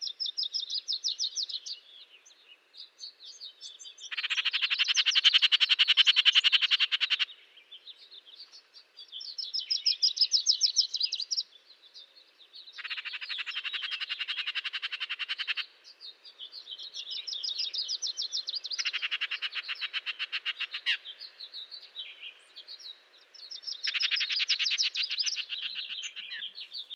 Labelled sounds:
Bullock's Oriole (Icterus bullockii)